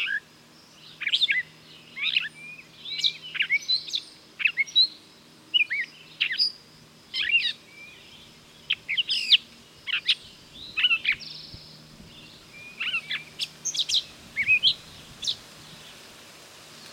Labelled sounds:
Grey Catbird (Dumetella carolinensis)